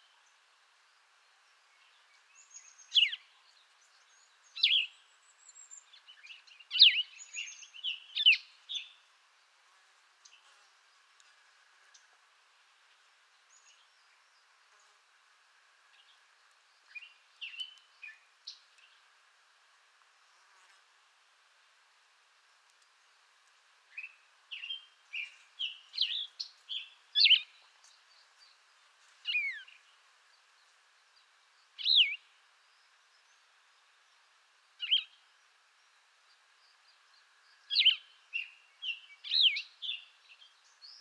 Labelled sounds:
Plumbeous Vireo (Vireo plumbeus)